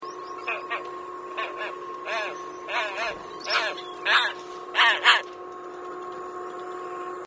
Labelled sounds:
Great Crested Grebe (Podiceps cristatus)
- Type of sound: call
- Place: Estany d'Ivars-Vilasana, El Pla d'Urgell, Catalunya, Spain
- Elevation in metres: 240
- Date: 2018-07-27 09:00
- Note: Adult